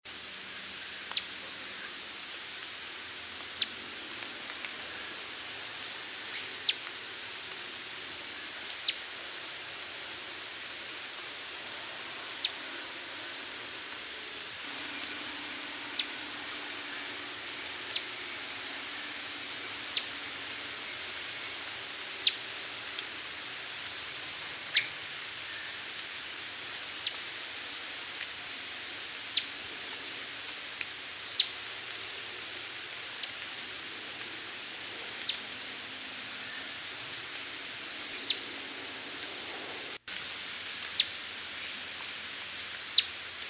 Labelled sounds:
Grey-bellied Spinetail (Synallaxis cinerascens)
- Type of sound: call
- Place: Cimento Rio Branco, Rio Branco do Sul, Paraná, Brazil
- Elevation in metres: 870
- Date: 1995-02-18 19:00